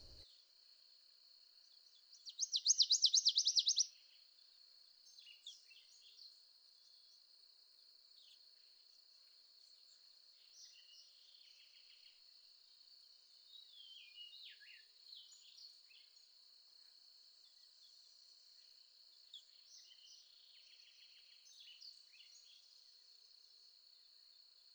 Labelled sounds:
Hooded Yellowthroat (Geothlypis nelsoni)
- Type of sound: song
- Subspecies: nelsoni
- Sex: male
- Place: Аројо Секо, Xico, Veracruz, Mexico
- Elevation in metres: 1400
- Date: 2023-07-12 06:51